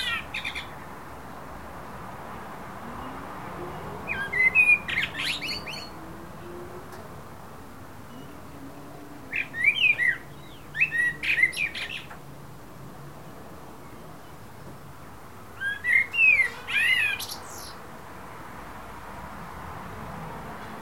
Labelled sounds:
Common Blackbird (Turdus merula)
- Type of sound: song